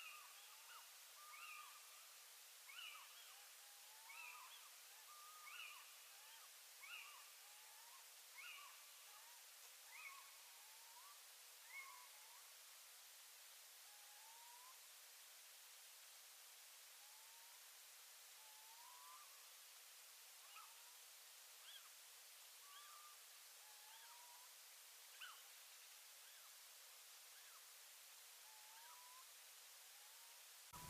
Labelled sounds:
Little Owl (Athene noctua)